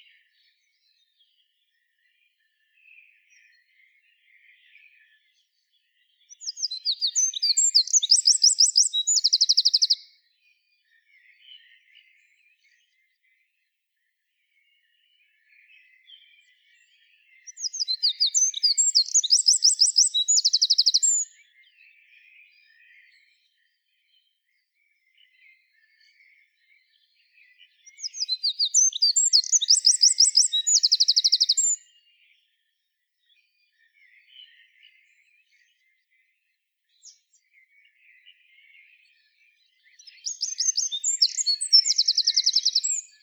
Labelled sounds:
Eurasian Wren (Troglodytes troglodytes)
- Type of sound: song